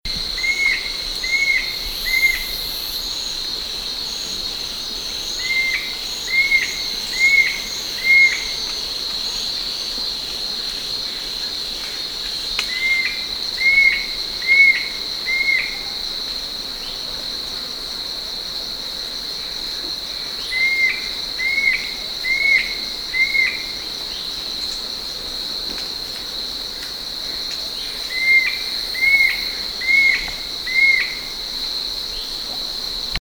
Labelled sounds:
Sclater's Antwren (Myrmotherula sclateri)
- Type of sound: song
- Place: Sena, Madre De Dios, Departamento de Pando, Bolivia
- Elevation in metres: 200
- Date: 2019-09-03 08:32
- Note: used its own song to get bird closer out of high canopy and to identify the bird